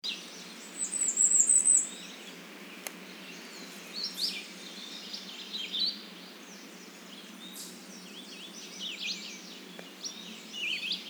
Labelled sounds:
Bay-breasted Warbler (Setophaga castanea)
- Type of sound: song
- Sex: male
- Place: Elsen's Hill, DuPage County, Illinois, United States
- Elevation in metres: 240
- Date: 2017-05-17 06:48